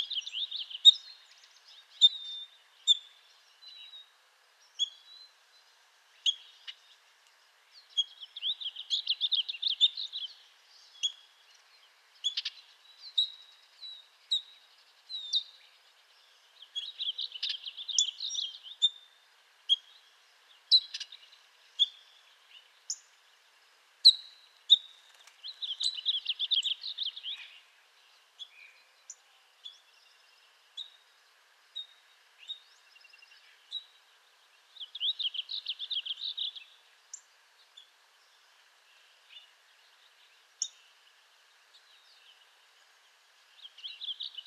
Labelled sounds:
Abert's Towhee (Melozone aberti)